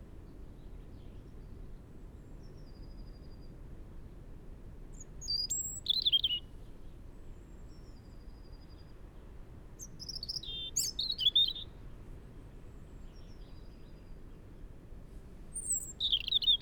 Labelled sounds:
European Robin (Erithacus rubecula)
- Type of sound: song